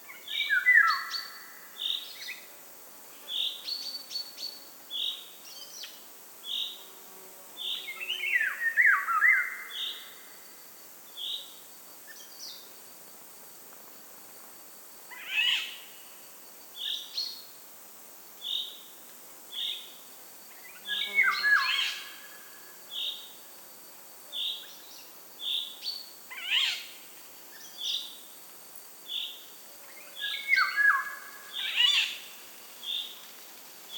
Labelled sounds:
Eurasian Golden Oriole (Oriolus oriolus)